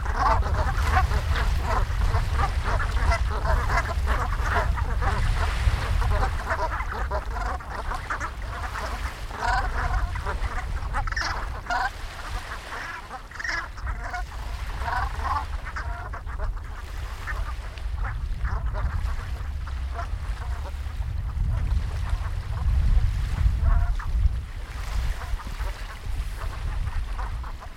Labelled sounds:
Brant Goose (Branta bernicla)
- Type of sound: call